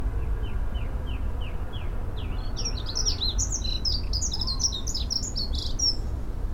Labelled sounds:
Dunnock (Prunella modularis)
- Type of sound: song
- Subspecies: modularis
- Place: Arrondissement Brussel-Hoofdstad (near Bruxelles), Bruxelles, Belgium
- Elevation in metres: 20
- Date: 2021-06-16 14:00